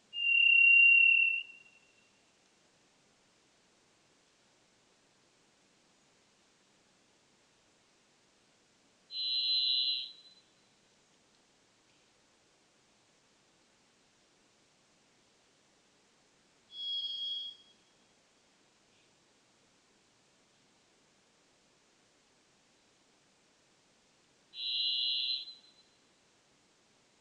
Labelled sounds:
Varied Thrush (Ixoreus naevius)
- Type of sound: song